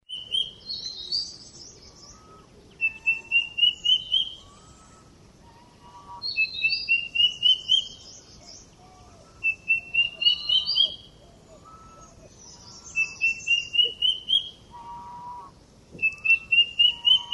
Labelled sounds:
Fork-tailed Drongo-Cuckoo (Surniculus dicruroides)
- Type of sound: call
- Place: Tashiding, West Sikkim, India
- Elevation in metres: 1400
- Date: 2016-05-07 06:11